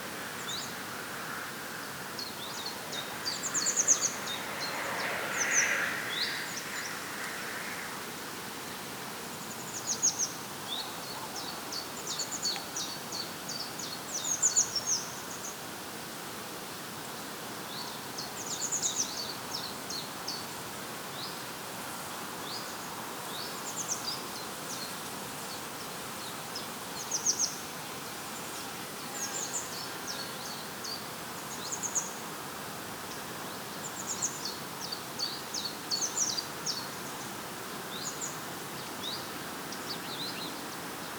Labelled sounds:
Grey Wagtail (Motacilla cinerea)